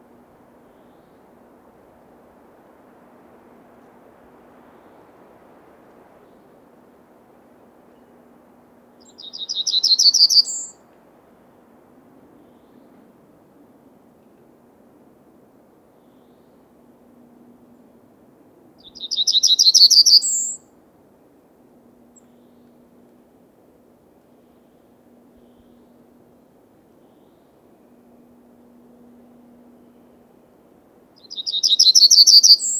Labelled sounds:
Yellowhammer (Emberiza citrinella)
- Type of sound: song